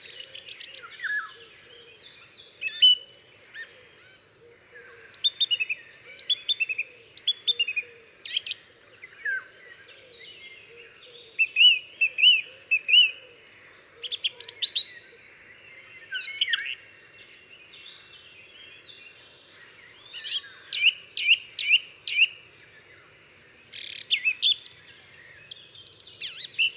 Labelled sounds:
Song Thrush (Turdus philomelos)
- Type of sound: song